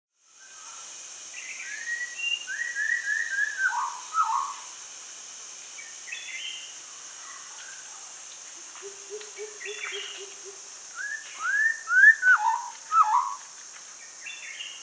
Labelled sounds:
Andaman Shama (Copsychus albiventris)
- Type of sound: song
- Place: Mount Harriet NP, South Andaman County, Andaman and Nicobar Islands, India
- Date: 2017-04-23 9:30